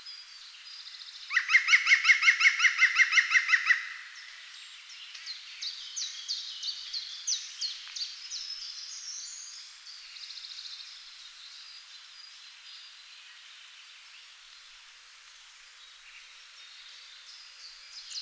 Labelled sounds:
European Green Woodpecker (Picus viridis)
- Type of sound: song
- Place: Arrondissement de Châtellerault (near Bonneuil-Matours), Vienne, Nouvelle-Aquitaine, France
- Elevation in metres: 130
- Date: 2023-04-29 11:15